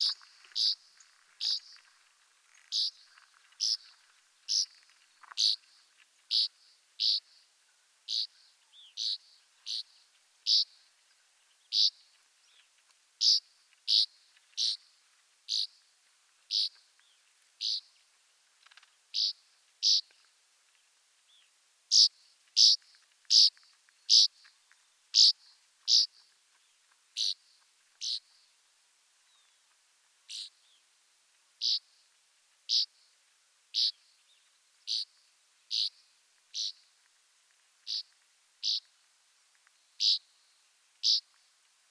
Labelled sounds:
Northern Rough-winged Swallow (Stelgidopteryx serripennis)
- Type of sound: flight call
- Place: Monte Albán, Santa Cruz Xoxocotlán, Oaxaca, Mexico
- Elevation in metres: 1900
- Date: 2023-02-23 06:57